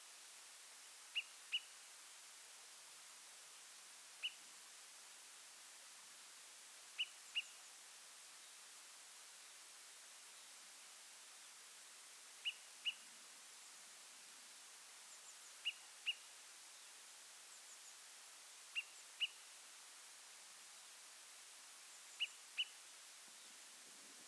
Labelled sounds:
Greater Pewee (Contopus pertinax)
- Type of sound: call